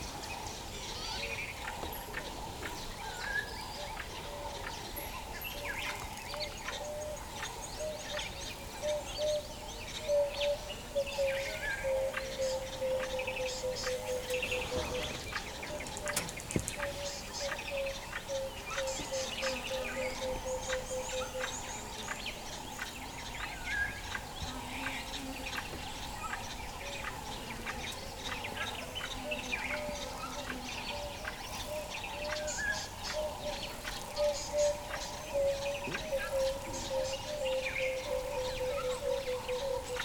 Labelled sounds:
Collared Palm Thrush (Cichladusa arquata)
- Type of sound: call